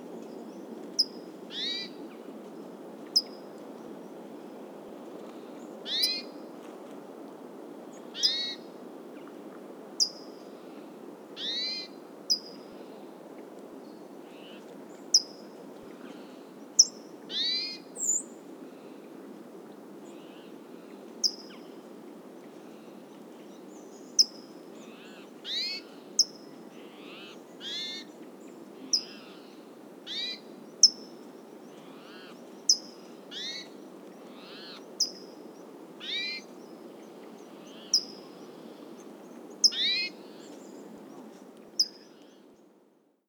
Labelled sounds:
Hermit Thrush (Catharus guttatus)
- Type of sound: call